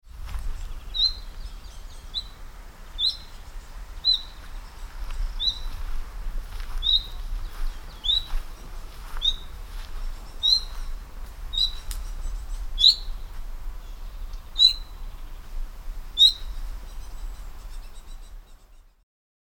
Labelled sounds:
Common Redstart (Phoenicurus phoenicurus)
- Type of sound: call
- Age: juvenile
- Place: Gmina Lipowiec Kościelny (near Mława), mławski, mazowieckie, Poland
- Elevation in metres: 140
- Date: 2017-07-30 09:30